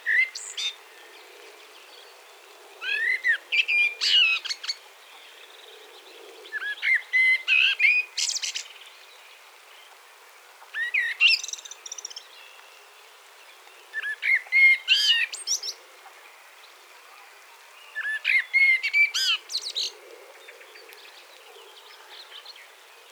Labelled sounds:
Common Blackbird (Turdus merula)